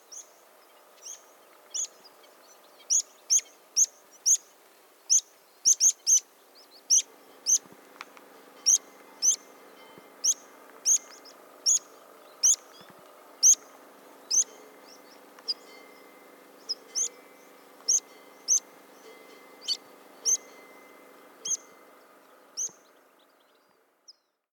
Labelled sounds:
Water Pipit (Anthus spinoletta)
- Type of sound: flight call
- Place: Habkern BE, Switzerland
- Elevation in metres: 1500
- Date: 2021-07-21 07:30